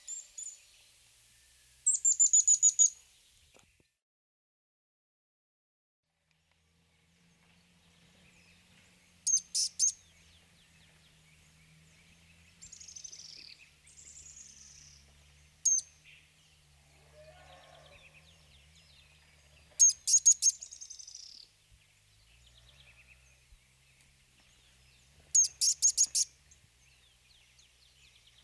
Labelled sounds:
Striolated Tit-Spinetail (Leptasthenura striolata)
- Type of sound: song